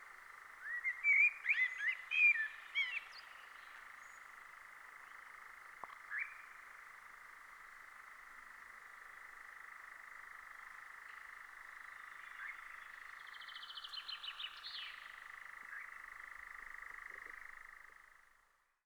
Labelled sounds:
European Nightjar (Caprimulgus europaeus)